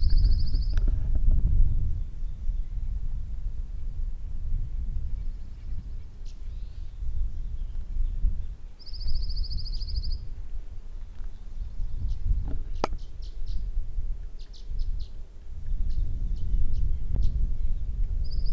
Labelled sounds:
Orange-crowned Warbler (Leiothlypis celata)
- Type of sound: song